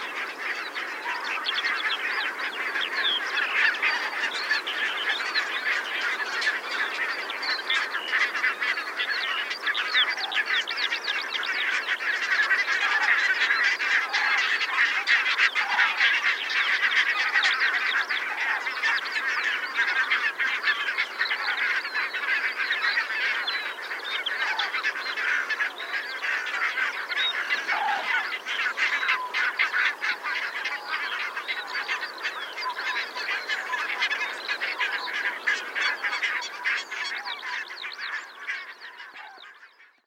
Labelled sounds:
Barnacle Goose (Branta leucopsis)